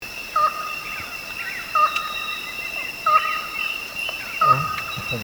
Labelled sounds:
Cryptic Forest Falcon (Micrastur mintoni)
- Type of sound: call
- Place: Alta Floresta, Mato Grosso, Brazil
- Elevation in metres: 280
- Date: 2018-08-04 05:30
- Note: About 200m away in terra firme